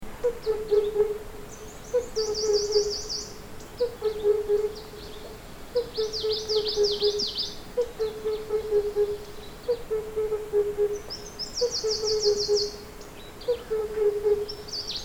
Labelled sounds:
Himalayan Cuckoo (Cuculus saturatus)
- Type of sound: song
- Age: adult
- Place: Wuling Shan Nature Reserve, Hebei Province, China
- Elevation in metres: 1300
- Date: 2021-05-30 18:30
- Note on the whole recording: There are two Himalayan Cuckoo singing together